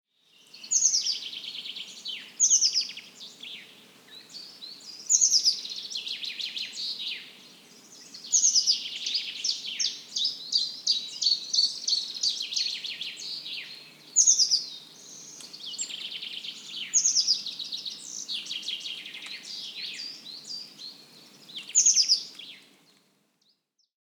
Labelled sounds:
Eurasian Blue Tit (Cyanistes caeruleus)
- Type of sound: call
- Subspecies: raddei
- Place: Darkesh, Maneh Va Samalqan, North Khorasan Province, Iran
- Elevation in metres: 1600
- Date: 2022-04-30 09:15